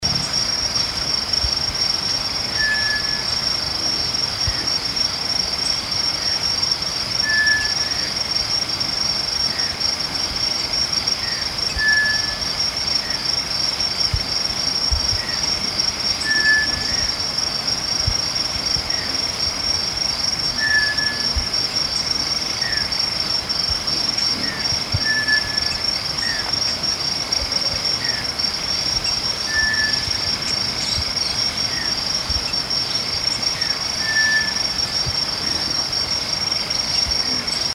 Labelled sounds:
Cinereous Tinamou (Crypturellus cinereus)
- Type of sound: song
- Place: Zamora-Chinchipe: 12 road km N Las Orchideas, Nangaritza Valley, Ecuador
- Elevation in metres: 880
- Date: 2007-04-06 17:00
- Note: Humid riparian forest